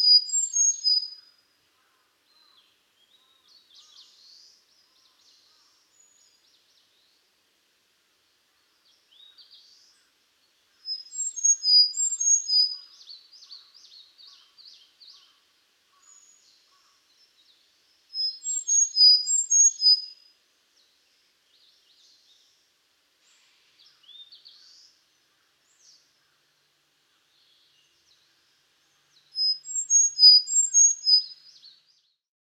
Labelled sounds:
Sakhalin Leaf Warbler (Phylloscopus borealoides)
- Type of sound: song